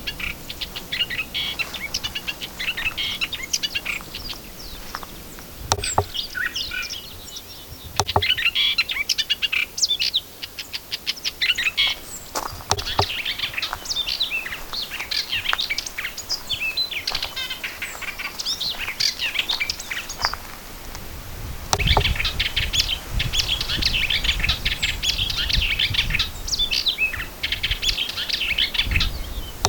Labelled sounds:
Upcher's Warbler (Hippolais languida)
- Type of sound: song